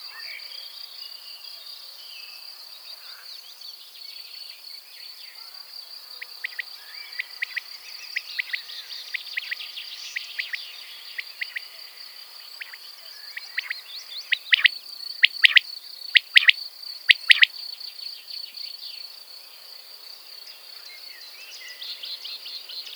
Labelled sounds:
Common Quail (Coturnix coturnix)
- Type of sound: song